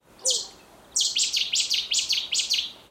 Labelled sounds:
Cetti's Warbler (Cettia cetti)
- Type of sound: song
- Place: Doni Štoj, Opština Ulcinj, Montenegro
- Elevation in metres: 0
- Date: 2017-04-28 07:00